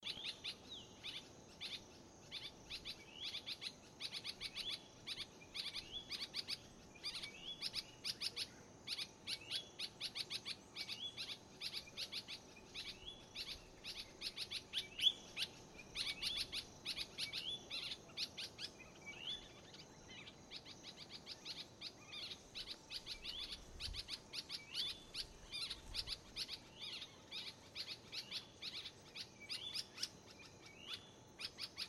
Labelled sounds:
Dark-capped Bulbul (Pycnonotus tricolor)
- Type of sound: call, song
- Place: Hwange, Matabeleland North, Zimbabwe
- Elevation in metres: 950
- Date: 2014-11-17 18:30